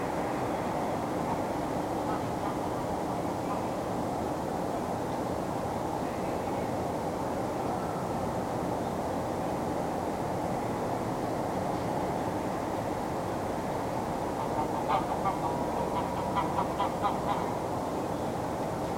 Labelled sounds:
Greylag Goose (Anser anser)
- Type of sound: call, flight call, nocturnal flight call
- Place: Villeneuve-d'Ascq, Nord, Hauts-de-France, France
- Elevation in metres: 40
- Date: 2018-11-18 00:40